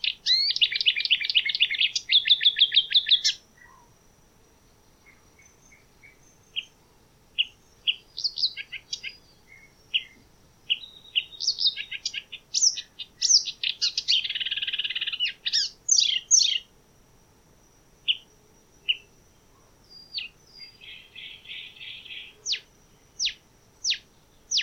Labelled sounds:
Marsh Warbler (Acrocephalus palustris)
- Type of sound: song